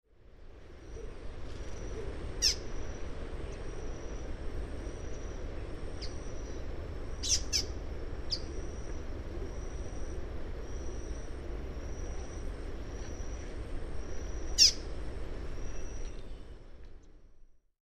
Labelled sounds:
Polynesian Triller (Lalage maculosa)
- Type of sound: call
- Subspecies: pumila
- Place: FEA Tower Trail, Colo y Suva, Viti Levu, Fiji
- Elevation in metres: 280
- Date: 2012-06-23 09:16